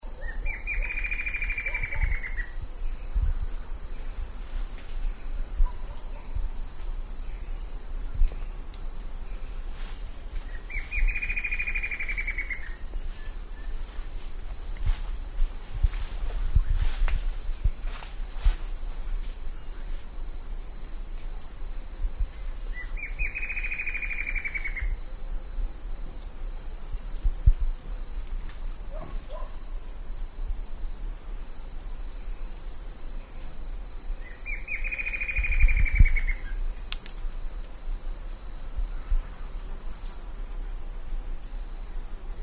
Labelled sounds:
Ash-throated Antwren (Herpsilochmus parkeri)
- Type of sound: song
- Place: Quebrada Mishquiyacu, Moyobamba, San Martin, Peru
- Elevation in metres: 1300
- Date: 2008-09-04 11:00